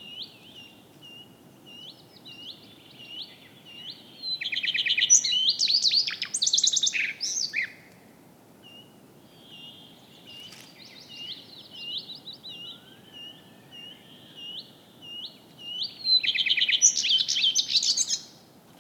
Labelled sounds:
Common Redstart (Phoenicurus phoenicurus)
- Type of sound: song